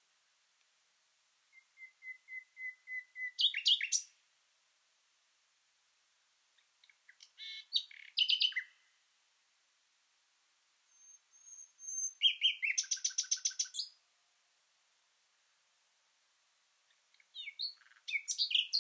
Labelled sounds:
Common Nightingale (Luscinia megarhynchos)
- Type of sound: song